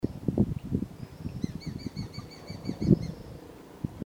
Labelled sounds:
Bat Falcon (Falco rufigularis)
- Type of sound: song
- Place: Alto Barrantes, Calle Varela, San Ramón, Provincia de Alajuela, Costa Rica
- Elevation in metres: 1200
- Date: 2020-05-14 11:30